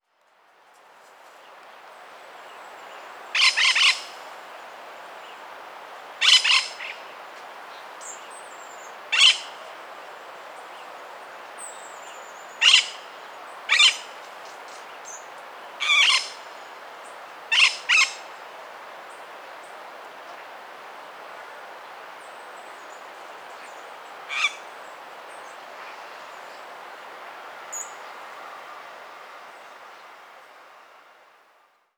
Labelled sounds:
Austral Parakeet (Enicognathus ferrugineus)
- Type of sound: call
- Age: adult
- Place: La Junta - Valle de Cochamó, Chile
- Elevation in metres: 380
- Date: 2023-02-22 09:00
- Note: ZOOM0003Tr1cachaña.wav